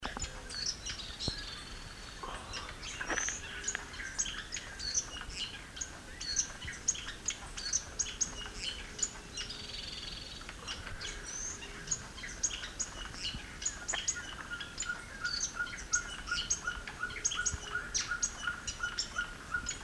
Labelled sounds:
Curve-winged Sabrewing (Pampa curvipennis)
- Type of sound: song
- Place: Nacimiento area of Rio Sabinas, Tamaulipas, Mexico
- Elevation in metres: 200
- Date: 1991-08-03
- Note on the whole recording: Quiet song from perched bird